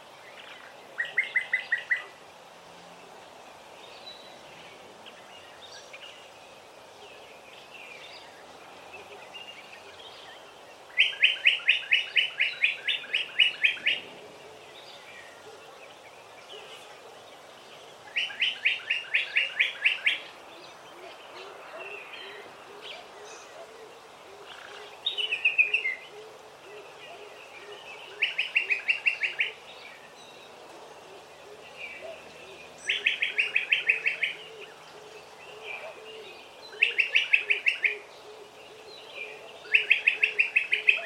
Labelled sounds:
Bokmakierie (Telophorus zeylonus)